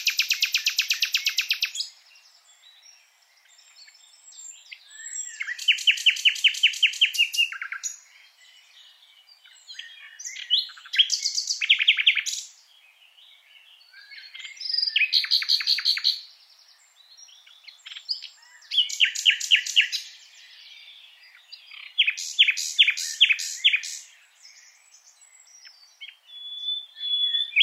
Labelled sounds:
Common Nightingale (Luscinia megarhynchos)
- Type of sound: song